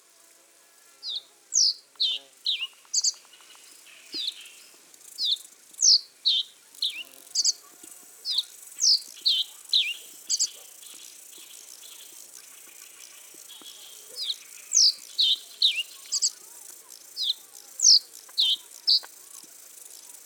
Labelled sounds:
Common Reed Bunting (Emberiza schoeniclus)
- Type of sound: song
- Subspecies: pallidior
- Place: Torma Lake, Buryatia, Russian Federation
- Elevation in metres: 550
- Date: 2019-06-24 10:30